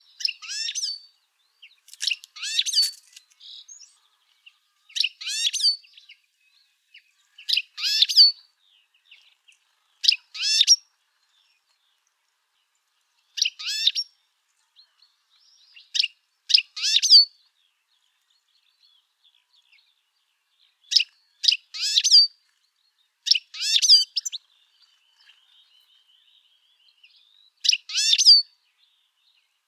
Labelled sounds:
European Goldfinch (Carduelis carduelis)
- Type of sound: song
- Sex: male
- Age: adult
- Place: Čížkov, Plzeň-jih, Plzeňský kraj, Czech Republic
- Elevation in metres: 600
- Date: 2020-04-04 18:30